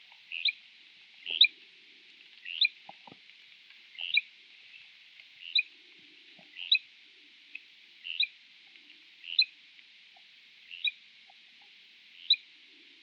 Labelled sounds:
Iberian Grey Shrike (Lanius meridionalis)
- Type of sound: call
- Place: Istres, Bouches-du-Rhône, Provence-Alpes-Côte d'Azur, France
- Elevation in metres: 20
- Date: 2017-02-26 16:00